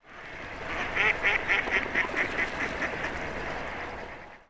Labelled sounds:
Mallard (Anas platyrhynchos)
- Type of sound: call
- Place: Tierra de La Bañeza (near Zuares del Páramo), León, Castilla y León, Spain
- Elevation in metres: 800
- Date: 2023-12-01 08:00